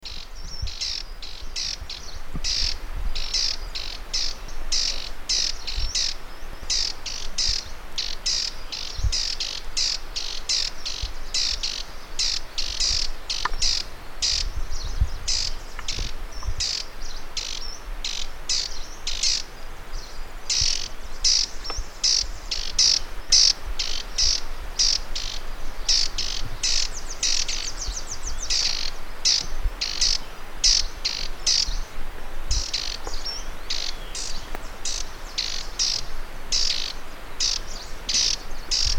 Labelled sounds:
Aberrant Bush Warbler (Horornis flavolivaceus)
- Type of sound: call
- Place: Tang Jia He Nature Reserve, Sichuan, China
- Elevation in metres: 3300
- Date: 2012-06-17 16:00
- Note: On a steep, bamboo-covered slope